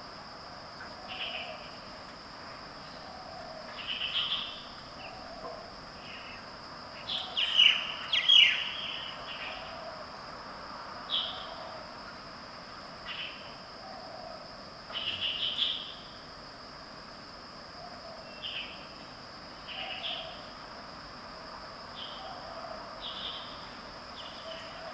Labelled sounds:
Crested Myna (Acridotheres cristatellus)